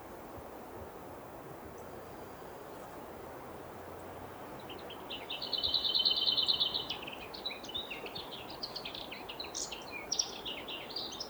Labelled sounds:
Lesser Whitethroat (Curruca curruca)
- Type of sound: song